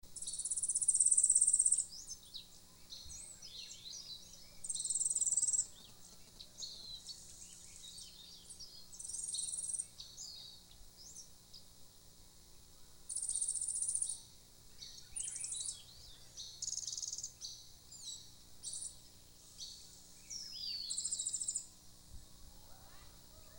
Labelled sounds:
Yellow-faced Grassquit (Tiaris olivaceus)
- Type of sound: song
- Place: Parque El Boqueron, El Salvador
- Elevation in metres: 1800
- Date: 2016-04-24 13:30